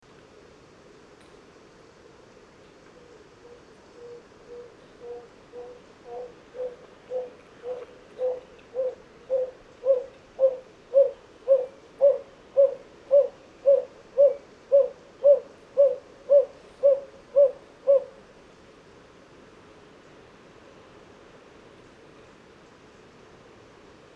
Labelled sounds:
Narina Trogon (Apaloderma narina)
- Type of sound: song
- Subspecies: narina
- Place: Bishangari, Lake Langano, Ethiopia
- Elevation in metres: 1600
- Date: 2014-12-28 16:50
- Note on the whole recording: song in response to playback from a male perched high in tall, primary forest along a small river